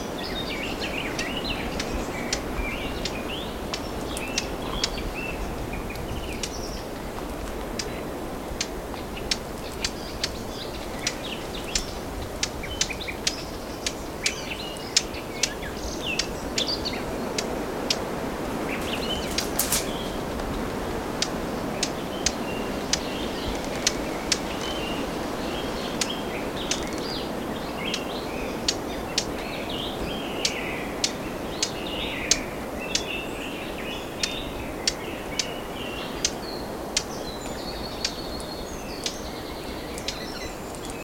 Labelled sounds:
Lesser Whitethroat (Curruca curruca)
- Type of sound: call